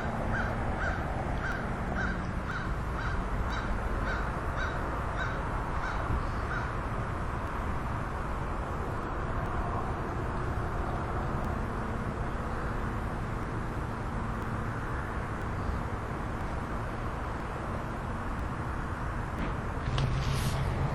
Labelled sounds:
American Crow (Corvus brachyrhynchos)
- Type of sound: call